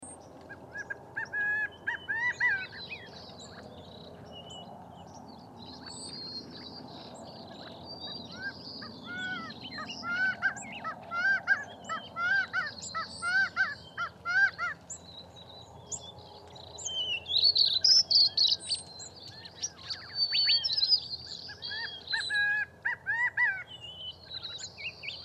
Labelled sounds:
Gambel's Quail (Callipepla gambelii)
- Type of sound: call, song
- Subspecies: fulvipectus
- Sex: male, uncertain
- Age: adult
- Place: Rodeo, Hidalgo County, New Mexico, United States
- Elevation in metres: 1200
- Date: 2019-12-22 09:04
- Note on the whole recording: covey of about 40 walking away through the desert scrub; interval altered at 0:28; subspecies slightly on the nominate side of fulvipectus (Phillips et al.)